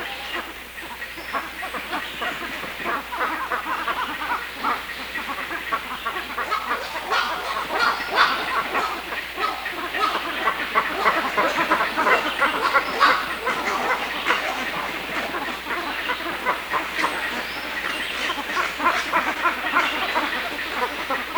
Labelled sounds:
Boat-billed Heron (Cochlearius cochlearius)
- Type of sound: call